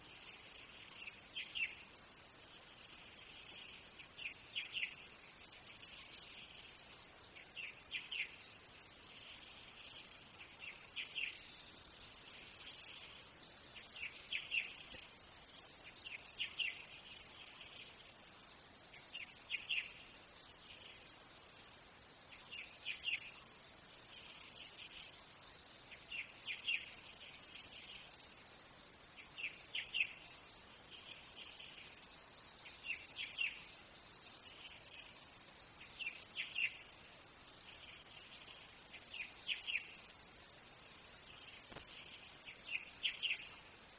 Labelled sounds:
Blyth's Shrike-babbler (Pteruthius aeralatus)
- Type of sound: song
- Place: Tapan Road, West Sumatra, Sumatra, Indonesia
- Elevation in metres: 1100
- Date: 2015-03-02 09:30